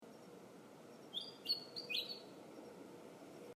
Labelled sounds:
Willie Wagtail (Rhipidura leucophrys)
- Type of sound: call
- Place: Renfrew Rd And Pacific Av (near Werri Beach), New South Wales, Australia
- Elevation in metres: 10
- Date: 2013-11-20 23:30
- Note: Bird would repeat this call every 10 to 60 seconds for an hour or so. Bird would call late at night and during daylight hours. Bird located in local trees but unable to spot it